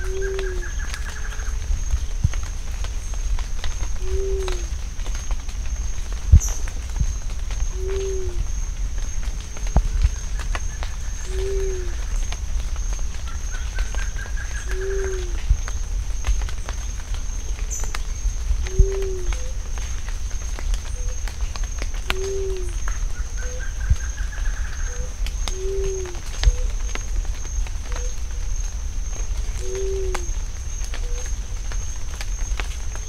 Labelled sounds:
Ruddy Quail-Dove (Geotrygon montana)
- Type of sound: song